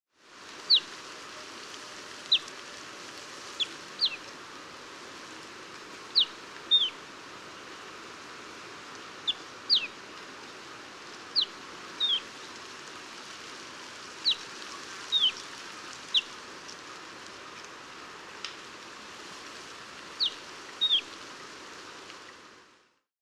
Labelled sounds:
Amethyst Sunbird (Chalcomitra amethystina)